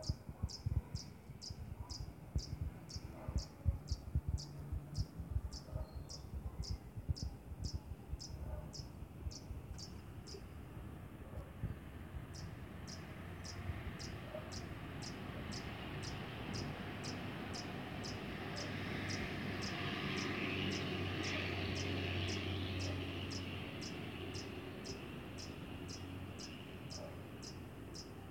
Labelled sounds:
Sparkling Violetear (Colibri coruscans)
- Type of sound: song